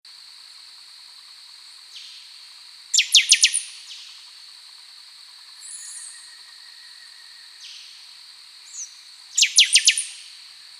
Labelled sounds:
Buffy-fronted Seedeater (Sporophila frontalis)
- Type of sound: song
- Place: Morro Azul, Timbó, Brazil
- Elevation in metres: 580
- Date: 2011-07-12 16:34